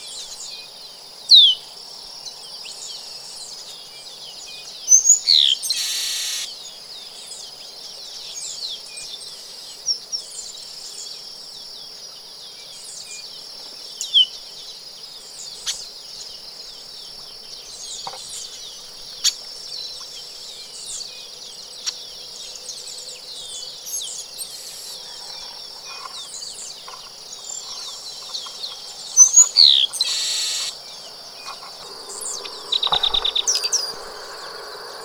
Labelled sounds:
Chestnut-capped Blackbird (Chrysomus ruficapillus)